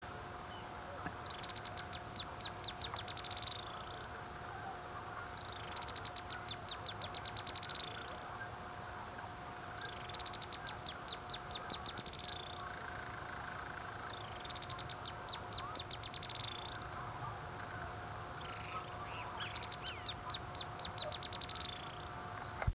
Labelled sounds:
Straight-billed Reedhaunter (Limnoctites rectirostris)
- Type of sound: song
- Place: RPPN Pontal da Barra - Pelotas, Rio Grande do Sul, Brazil
- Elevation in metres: 0
- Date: 2008-08-10 09:23
- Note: ~20 minutes after playback